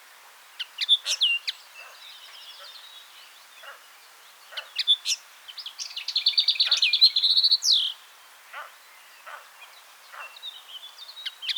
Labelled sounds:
Common Linnet (Linaria cannabina)
- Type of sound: song